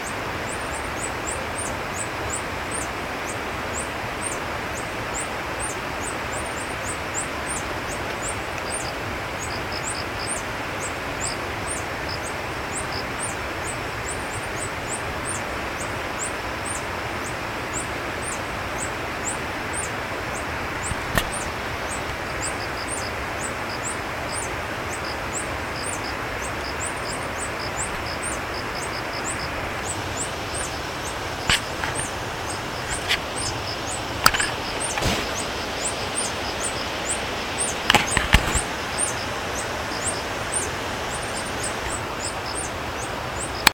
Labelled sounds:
Grey-chinned Hermit (Phaethornis griseogularis)
- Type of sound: song